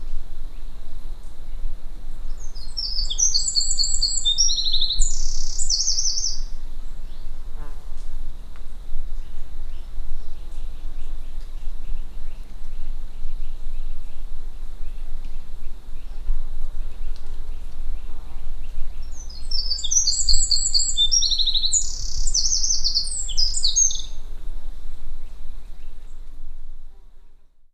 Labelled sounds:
Eurasian Wren (Troglodytes troglodytes)
- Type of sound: song